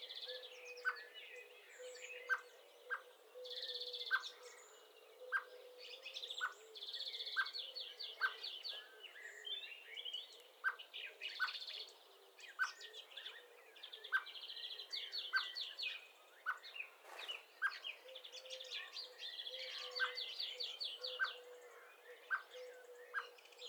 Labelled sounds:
Common Blackbird (Turdus merula)